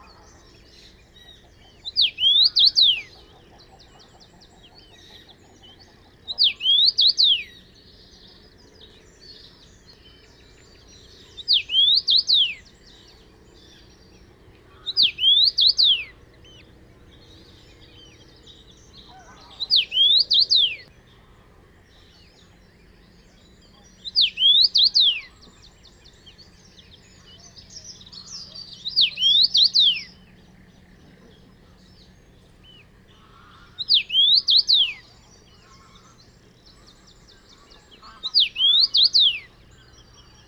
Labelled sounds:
Common Rosefinch (Carpodacus erythrinus)
- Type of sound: song